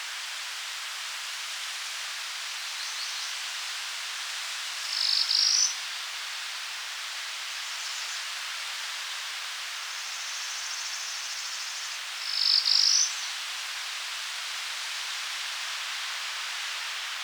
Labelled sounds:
Cerulean Warbler (Setophaga cerulea)
- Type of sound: song